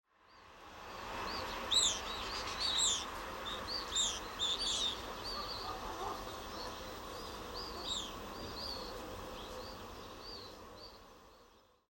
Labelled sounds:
Pallid Swift (Apus pallidus)
- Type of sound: call, flight call
- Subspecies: pallidus
- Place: Premià de Mar, Spain
- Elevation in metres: 0
- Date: 2023-04-08 07:30